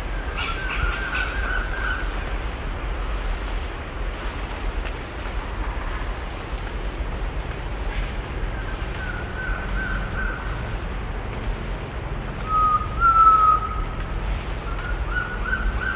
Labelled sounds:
Elusive Antpitta (Grallaria eludens)